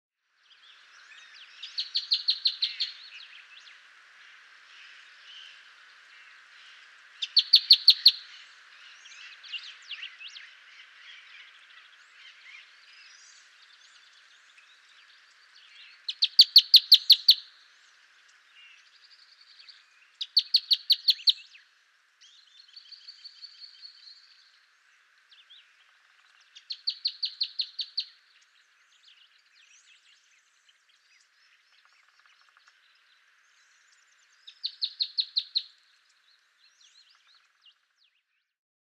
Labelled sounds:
Chaco Earthcreeper (Tarphonomus certhioides)
- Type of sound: song
- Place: Taco Pozo, Chaco, Argentina
- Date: 2013-10-22 08:00